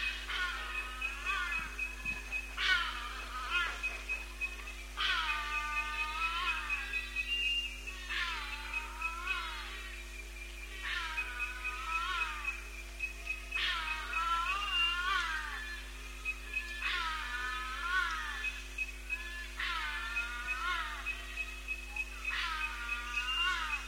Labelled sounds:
Yellow-casqued Hornbill (Ceratogymna elata)
- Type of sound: call